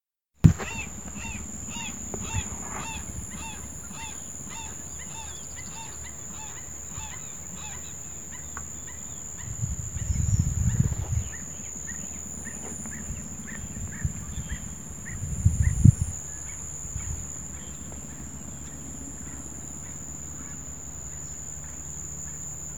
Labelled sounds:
Spotted Rail (Pardirallus maculatus)
- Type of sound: alarm call, call, song
- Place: Provincia de Guanacaste, Costa Rica
- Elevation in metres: 30
- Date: 2017-07-04 08:00